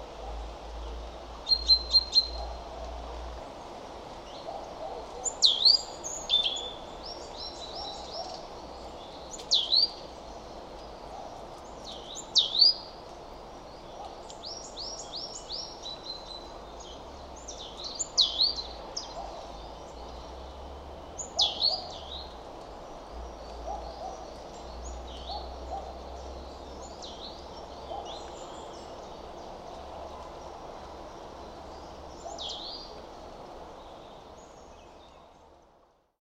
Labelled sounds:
Great Tit (Parus major)